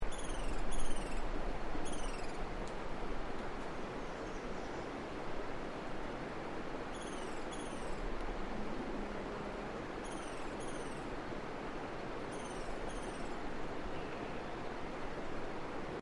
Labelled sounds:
White-booted Racket-tail (Ocreatus underwoodii)
- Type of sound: song
- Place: Gralarias Reserve at Northwest Ecuador, Ecuador
- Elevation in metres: 1750
- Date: 2011-04-17 07:40
- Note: Bird foraging through vegetation, singing frequently